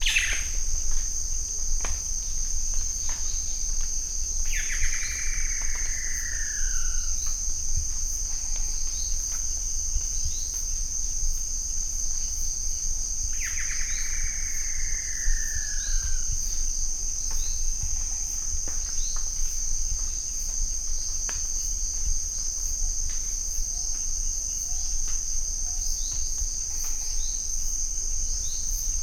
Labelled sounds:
Common Paradise Kingfisher (Tanysiptera galatea)
- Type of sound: song
- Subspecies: obiensis
- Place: Obi, Indonesia
- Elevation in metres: 30
- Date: 2016-10-01